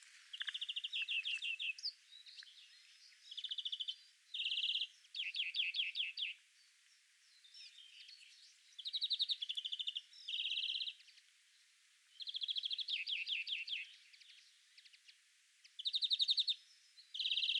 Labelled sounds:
European Greenfinch (Chloris chloris)
- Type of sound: song
- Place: Gedser, Gedser bird observatory and ringing station (GFU), Denmark
- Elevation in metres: 8
- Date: 2010-06-27 09:49
- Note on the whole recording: Very typical song